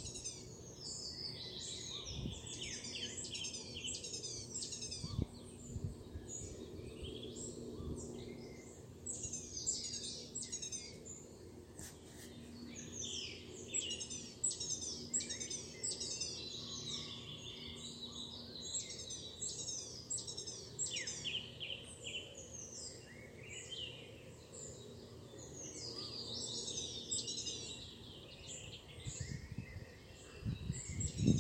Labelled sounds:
Great Tit (Parus major)
- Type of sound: song